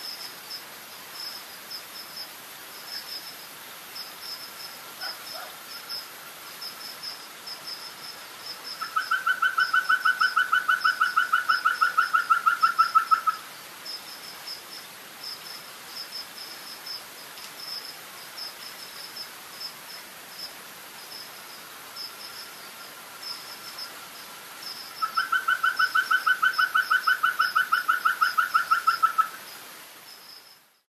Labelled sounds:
Pacific Pygmy Owl (Glaucidium peruanum)
- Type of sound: song